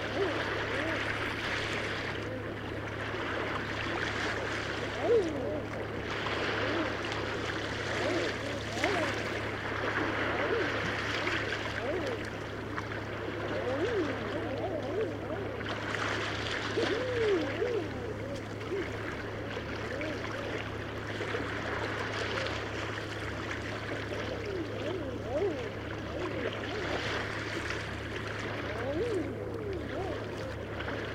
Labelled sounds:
Common Eider (Somateria mollissima)
- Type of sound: call